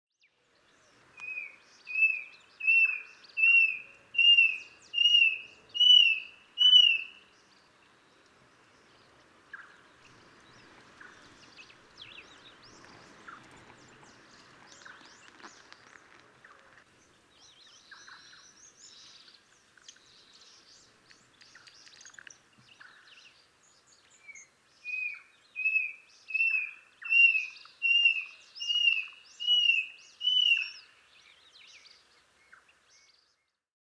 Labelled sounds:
Brushland Tinamou (Nothoprocta cinerascens)
- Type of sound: song
- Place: San Jose de las Salinas, Córdoba, Argentina
- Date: 2013-10-25 08:00
- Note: Also: Crested Gallito